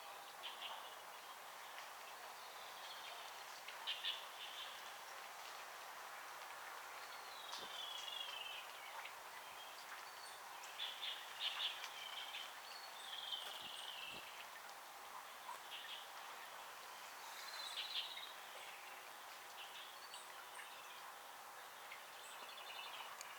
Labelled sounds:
Rufous-tailed Robin (Larvivora sibilans)
- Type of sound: song